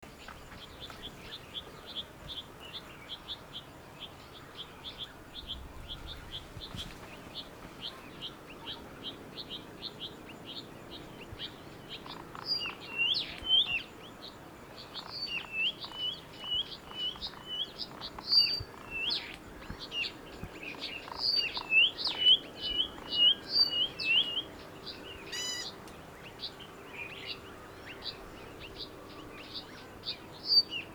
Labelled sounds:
Western Black-headed Batis (Batis erlangeri)
- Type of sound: call, song
- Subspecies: erlangeri
- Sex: female, male
- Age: adult
- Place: Samia Hills south, Busia County, Kenya
- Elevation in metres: 1300
- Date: 2020-03-03 10:30
- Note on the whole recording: Two pairs disputing a boundary. Volume varies with various sounds here from piercing series of pure whistles, to croaks, sneezes, buzzy notes and whirring wings. Based on both vocalizations and appearance in the field, there is very little, if anything, that separates this bird from the eastern form suahelicus